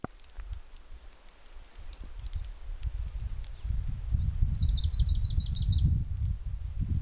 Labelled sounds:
Bar-tailed Treecreeper (Certhia himalayana)
- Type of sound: call
- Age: adult
- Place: Kanpetlet (near Nghka), Mindat, Chin State, Myanmar
- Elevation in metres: 2900
- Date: 2017-01-30 11:30